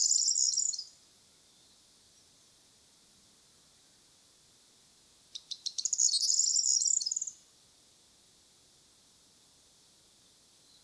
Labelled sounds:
Corn Bunting (Emberiza calandra)
- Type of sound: song